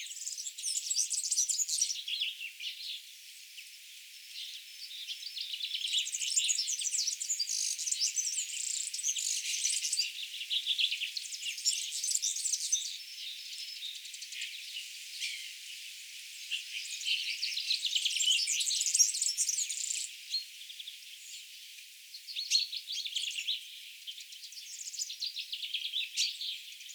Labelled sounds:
European Serin (Serinus serinus)
- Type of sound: song